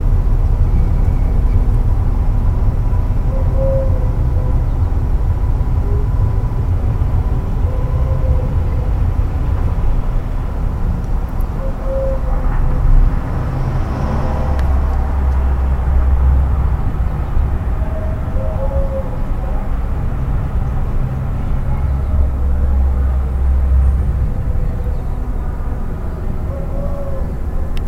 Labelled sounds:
Eurasian Collared Dove (Streptopelia decaocto)
- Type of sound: song
- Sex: male
- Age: adult
- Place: Santa Cruz de Tenerife, Tenerife, Canary Islands, Spain
- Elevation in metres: 60
- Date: 2023-03-25 16:30
- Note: There are some strong background sounds, as the recording was obtained in a densely populated city